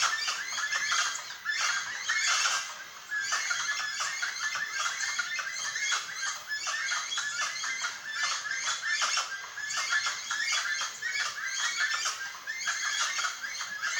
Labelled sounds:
Grey-headed Chachalaca (Ortalis cinereiceps)
- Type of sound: alarm call